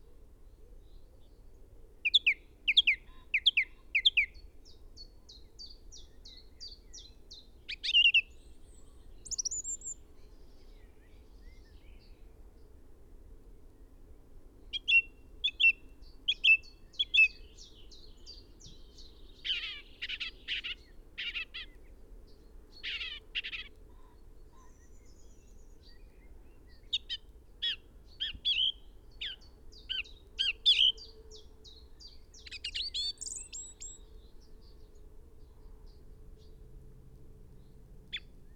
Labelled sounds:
Song Thrush (Turdus philomelos)
- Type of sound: call